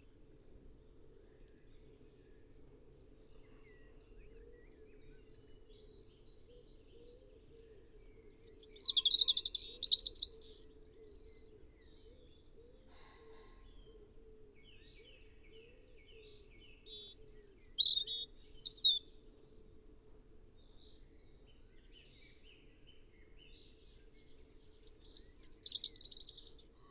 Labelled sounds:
European Robin (Erithacus rubecula)
- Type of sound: song